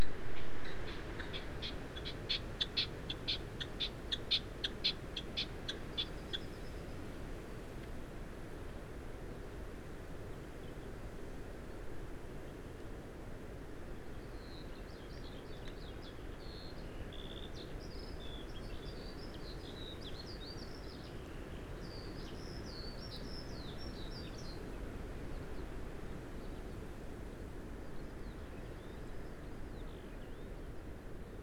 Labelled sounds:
Red-legged Partridge (Alectoris rufa)
- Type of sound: call
- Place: Ryedale District (near West Heslerton), North Yorkshire, England, United Kingdom
- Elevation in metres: 170
- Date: 2015-05-28 05:58
- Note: Red-legged partridge call ... not filtered ... parabolic ... windy